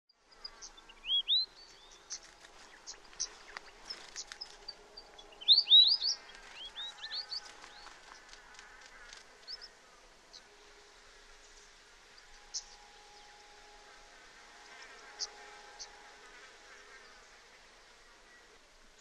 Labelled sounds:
Weebill (Smicrornis brevirostris)
- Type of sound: call
- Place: Patchewollock Bushland Reserve, Victoria, Australia
- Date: 2023-10-18 09:00